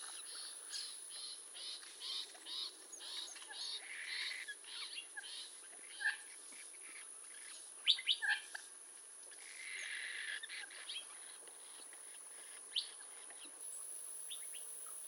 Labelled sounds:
Curve-billed Thrasher (Toxostoma curvirostre)
- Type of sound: call